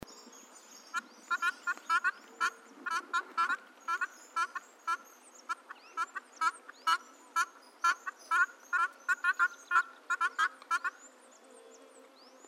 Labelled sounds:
Sharp-tailed Ibis (Cercibis oxycerca)
- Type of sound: duet, song
- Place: Hato Pinero, Cojedes, Venezuela
- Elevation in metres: 70
- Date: 2008-01-25 07:20
- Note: Duet from pair perched on ground, preening